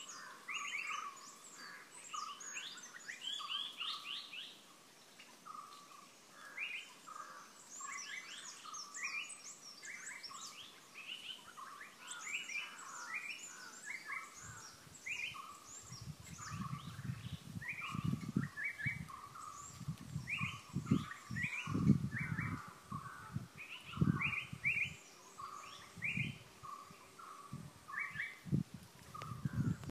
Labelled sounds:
Yellow-browed Bulbul (Acritillas indica)
- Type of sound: call